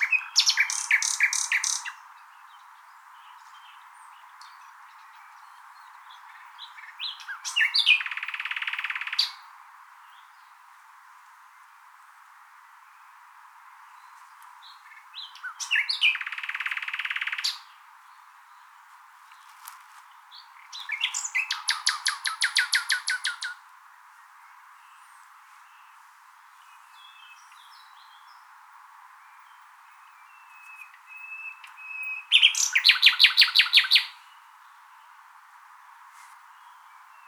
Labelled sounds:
Common Nightingale (Luscinia megarhynchos)
- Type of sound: song